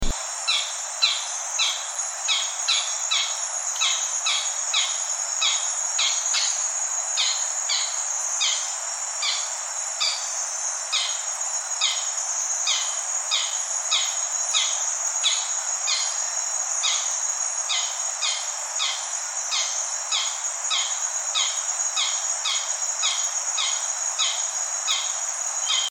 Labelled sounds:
Saffron-crested Tyrant-Manakin (Neopelma chrysocephalum)
- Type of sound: call
- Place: Presidente Figueiredo, Amazonas, Brazil
- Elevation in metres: 50
- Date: 2010-07-23 17:30
- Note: pos playback